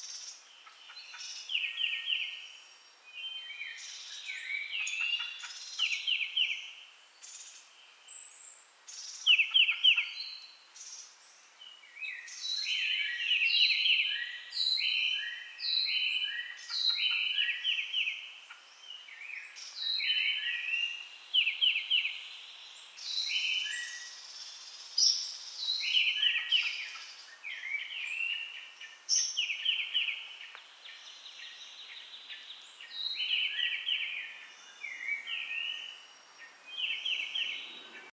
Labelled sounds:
Green Shrike-Vireo (Vireolanius pulchellus)
- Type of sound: song